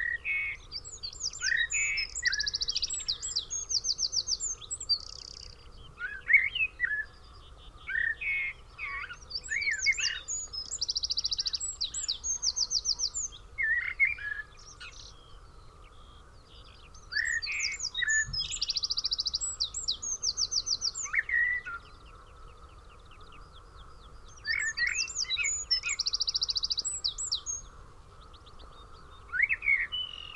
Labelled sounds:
Common Blackbird (Turdus merula)
- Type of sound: song